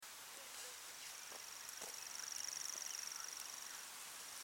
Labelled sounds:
Common Grasshopper Warbler (Locustella naevia)
- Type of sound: song
- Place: Soulaire-et-Bourg, Maine-et-Loire, France
- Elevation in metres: 20
- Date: 2022-05-28 21:30